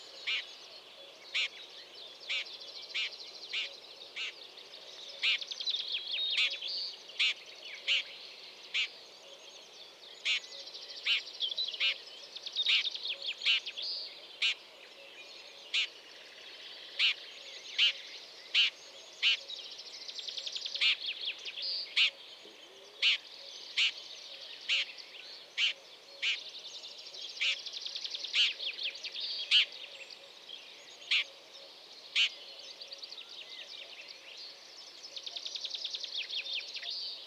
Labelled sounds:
Red-backed Shrike (Lanius collurio)
- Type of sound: call
- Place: Fontainebleau, Seine-et-Marne, Île-de-France, France
- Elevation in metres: 130
- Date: 2020-05-18 06:00